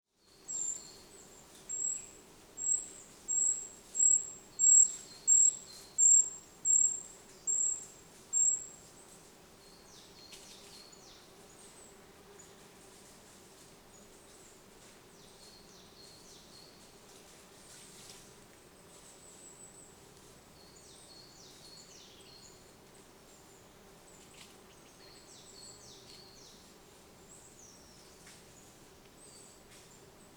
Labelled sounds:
Eurasian Treecreeper (Certhia familiaris)
- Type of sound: call
- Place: Sainte-Colombe-sur-Guette, Aude, Occitanie, France
- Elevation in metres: 1300
- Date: 2022-10-30 17:30